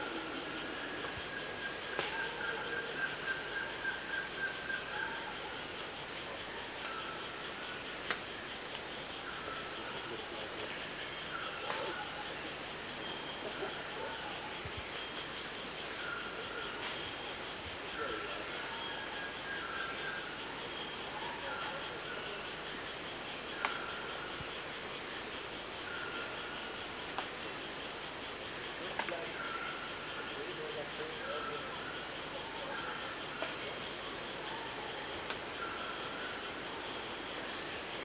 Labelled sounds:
Band-tailed Barbthroat (Threnetes ruckeri)
- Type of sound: song